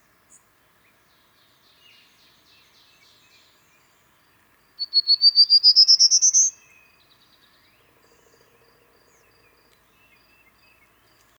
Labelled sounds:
Prairie Warbler (Setophaga discolor)
- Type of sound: song